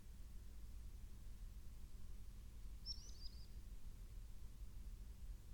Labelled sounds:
Common Sandpiper (Actitis hypoleucos)
- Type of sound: nocturnal flight call
- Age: adult
- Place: Great Britain, North Yorkshire, England, United Kingdom
- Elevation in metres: 30
- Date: 2020-04-26 23:30